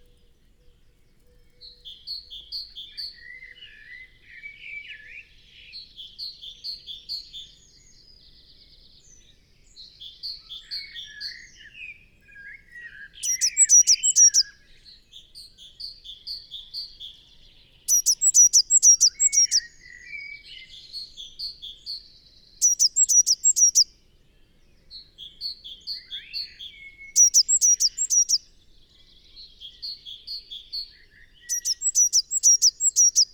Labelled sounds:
Eurasian Blue Tit (Cyanistes caeruleus)
- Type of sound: song